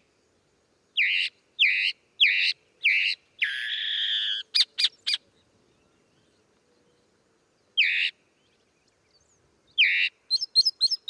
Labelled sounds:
Chalk-browed Mockingbird (Mimus saturninus)
- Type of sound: song